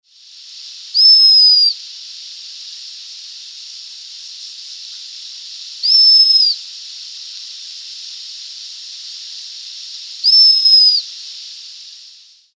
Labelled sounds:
Patagonian Tyrant (Colorhamphus parvirostris)
- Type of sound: song
- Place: PN Nahuel Huapi-Pampa Linda, Rio Negro, Argentina
- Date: 2002-04-02